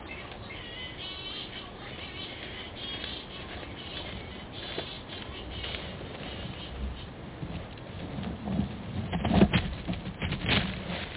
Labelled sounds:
Cory's Shearwater (Calonectris borealis)
- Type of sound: begging call
- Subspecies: atlantis
- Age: nestling
- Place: Terceira Island (near Serreta), Açores, Portugal
- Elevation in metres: 60
- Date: 2021-08-07 01:00
- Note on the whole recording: Recorded with Audiomoth at a nesting site. One hears the adult walking towards the nest and then it feeds the chick. In the end of the recording one hears the female